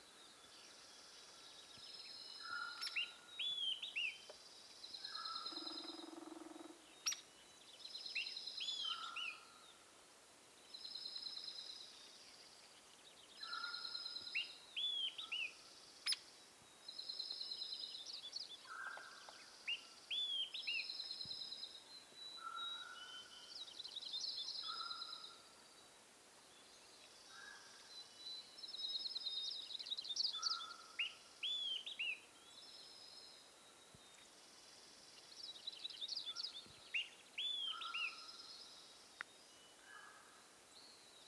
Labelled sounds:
Olive-sided Flycatcher (Contopus cooperi)